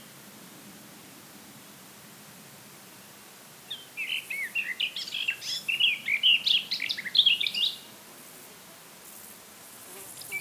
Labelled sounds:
Garden Warbler (Sylvia borin)
- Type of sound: song